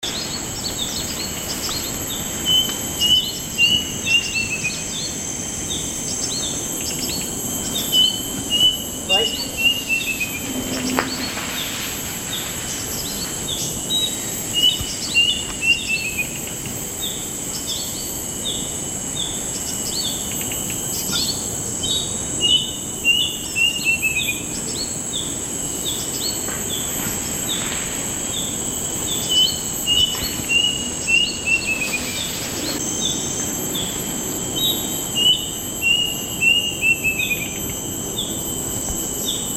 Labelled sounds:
Plaintive Cuckoo (Cacomantis merulinus)
- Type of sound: song
- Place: Bukit Timah Nature Reserve, Singapore
- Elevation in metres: 60
- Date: 2017-03-05 08:30